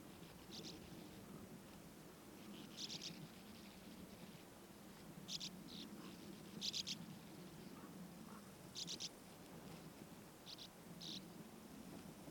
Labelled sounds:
Sand Martin (Riparia riparia)
- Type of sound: call, flight call
- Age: adult
- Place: Gmina Osieczna (near Wojnowice), Leszno County, Greater Poland Voivodeship, Poland
- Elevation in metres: 70
- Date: 2022-08-16 12:45
- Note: Small gravel-pit among farmland adjacent to overgrown small lake. About 10 birds in flight around small breeding colony. No edit